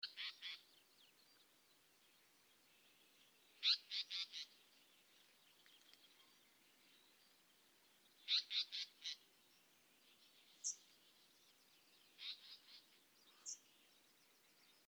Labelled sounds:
Japanese Paradise Flycatcher (Terpsiphone atrocaudata)
- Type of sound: call
- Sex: male
- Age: adult
- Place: Cape Nanhui, China
- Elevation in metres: 0
- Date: 2019-05-18 7:22